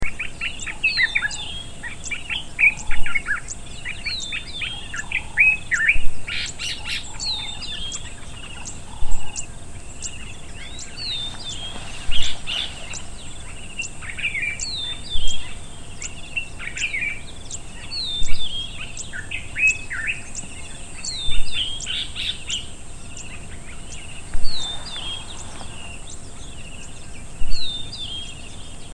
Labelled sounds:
Zitting Cisticola (Cisticola juncidis)
- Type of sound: song
- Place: Ezemvelo NR Gauteng, South Africa
- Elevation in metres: 800